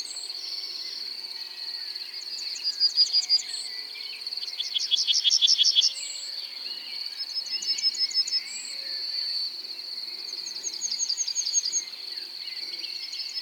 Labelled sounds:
Yellowhammer (Emberiza citrinella)
- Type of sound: song